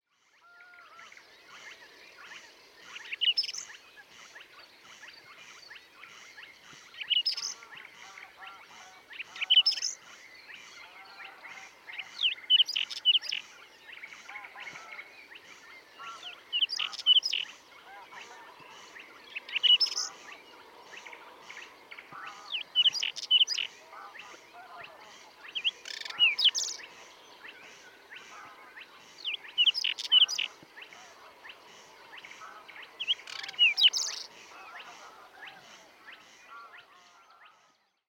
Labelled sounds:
Whinchat (Saxicola rubetra)
- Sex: male
- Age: adult
- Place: Angarnsjöängen, Vallentuna Municipality, Stockholms län, Sweden
- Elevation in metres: 10
- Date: 2022-05-20 03:30
- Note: Male on breeding territory at first light